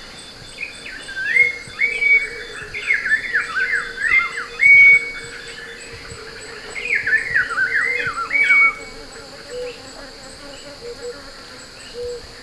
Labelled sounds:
Tanzanian Illadopsis (Illadopsis distans)